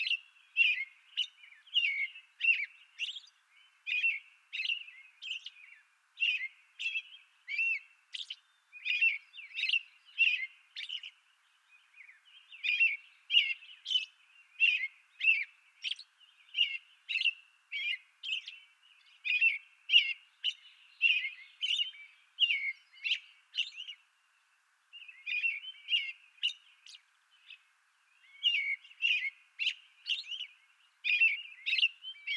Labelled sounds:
American Robin (Turdus migratorius)
- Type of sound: dawn song